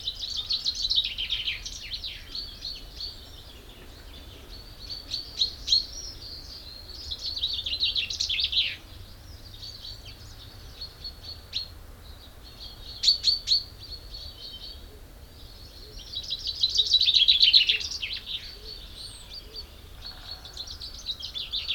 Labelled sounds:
Common Chaffinch (Fringilla coelebs)